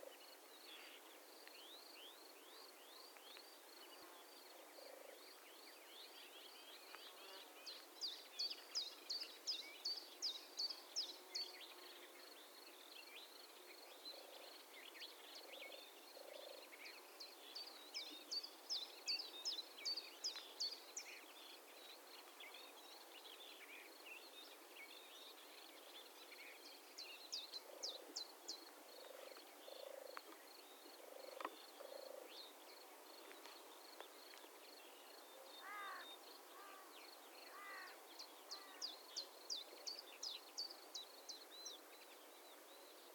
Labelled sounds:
European Turtle Dove (Streptopelia turtur)
- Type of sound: song